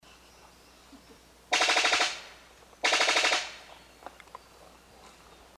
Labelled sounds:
Brown Sicklebill (Epimachus meyeri)
- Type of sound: song
- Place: "Ambua Lodge" area, Southern Highlands Province, Papua New Guinea
- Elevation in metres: 2080
- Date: 1999-08-04 08:00
- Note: Reference: 1999: 1:01:26-1:01:31